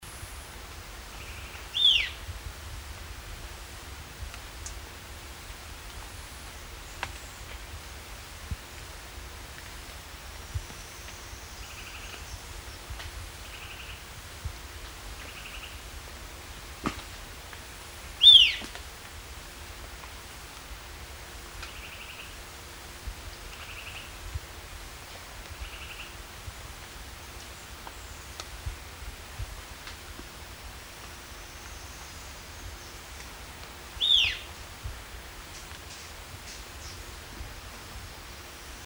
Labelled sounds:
Olive-backed Woodcreeper (Xiphorhynchus triangularis)
- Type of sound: call
- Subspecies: triangularis
- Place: Zamora-Chinchipe: above 'Cabañas Yankuam' 2 km S Las Orchideas, Nangaritza Valley, Ecuador
- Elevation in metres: 1600
- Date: 2008-02-11 05:50
- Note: First 6 s natural, rest after playback. Undergrowth of humid forest